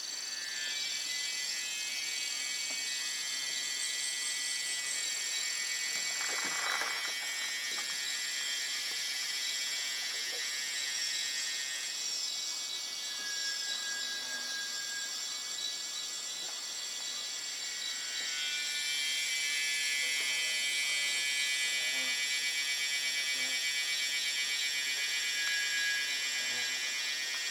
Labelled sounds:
Rail-babbler (Eupetes macrocerus)